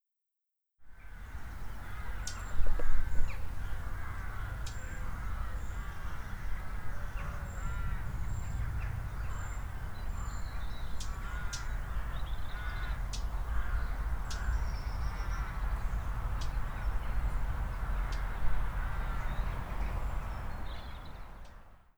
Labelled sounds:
Dusky Warbler (Phylloscopus fuscatus)
- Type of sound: call
- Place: BTO Nunnery Lakes, Thetford, Norfolk, United Kingdom
- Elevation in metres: 20
- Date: 2021-02-28 10:00